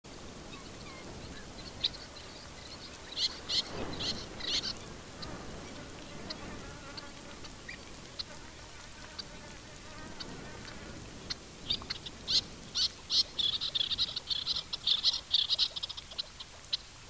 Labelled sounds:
Little Tern (Sternula albifrons)
- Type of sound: flight call
- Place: salinas de bonanza, sanlúcar de barrameda, cádiz, andalucía, Spain
- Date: 2016-06-18